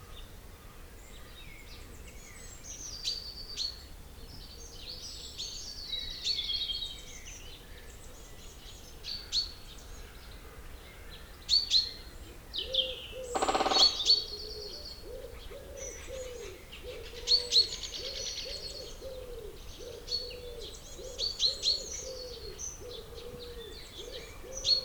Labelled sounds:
Great Spotted Woodpecker (Dendrocopos major)